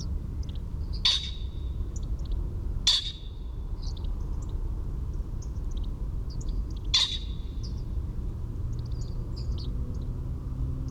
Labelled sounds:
Common Pheasant (Phasianus colchicus)
- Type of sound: call